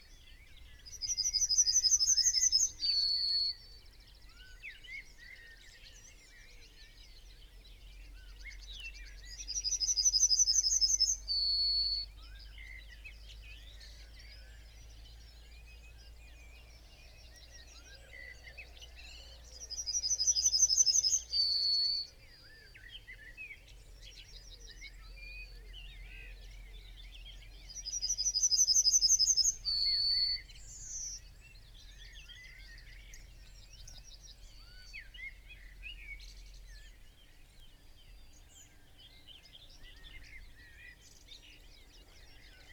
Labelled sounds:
Yellowhammer (Emberiza citrinella)
- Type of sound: song